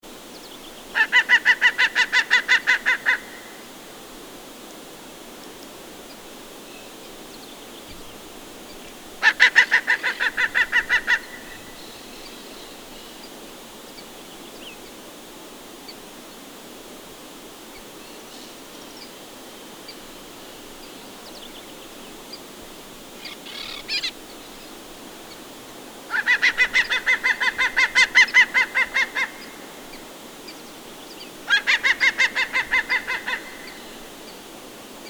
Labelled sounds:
Black-chested Buzzard-Eagle (Geranoaetus melanoleucus)
- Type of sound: song
- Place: Santana do Riacho, Minas Gerais, Brazil
- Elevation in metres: 1100
- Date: 2016-10-02 09:30